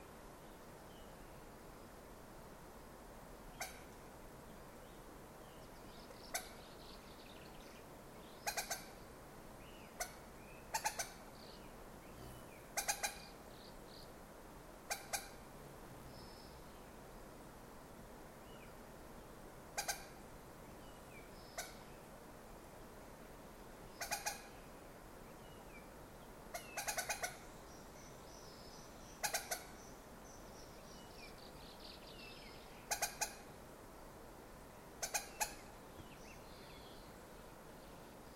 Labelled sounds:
Chestnut-throated Huet-huet (Pteroptochos castaneus)
- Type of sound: call
- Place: Reserva Nacional Altos de Lircay, Vilches, Region VII, Chile
- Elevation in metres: 1405
- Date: 2011-11-12 10:27